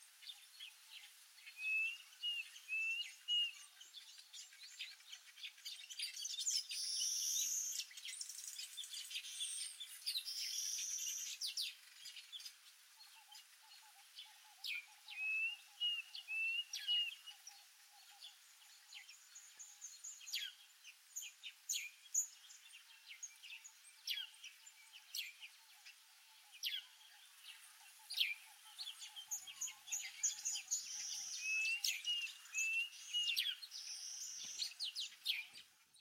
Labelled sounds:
Klaas's Cuckoo (Chrysococcyx klaas)
- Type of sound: song
- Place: Djiromaithe, Oussouye, Casamance, Senegal
- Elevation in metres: 10
- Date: 2016-10-13 16:00